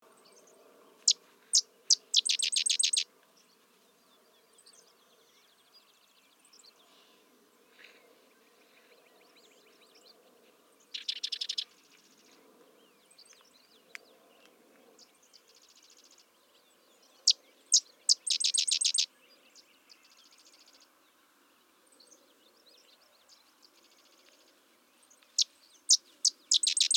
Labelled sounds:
Sedge Wren (Cistothorus stellaris)
- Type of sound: call, song
- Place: Murphy-Hanrehan Park Reserve, Dakota, Minnesota, United States
- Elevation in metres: 300
- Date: 2013-06-08 07:27
- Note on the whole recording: Singing while hidden within a patch new new growth grass about 2m from the side of the trail. At one point another bird (presumed to be the partner) was seen about 5m farther back, perched on a stalk of dry grass and calling in an agitated manner. The main bird was constantly moving within the patch of grass during the recording, but never came into view